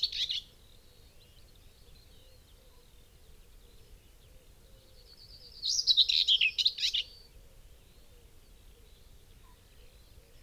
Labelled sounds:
Common Whitethroat (Curruca communis)